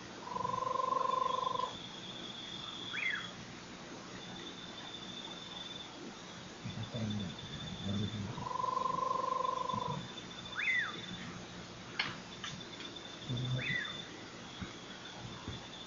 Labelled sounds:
West Peruvian Screech Owl (Megascops roboratus)
- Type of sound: song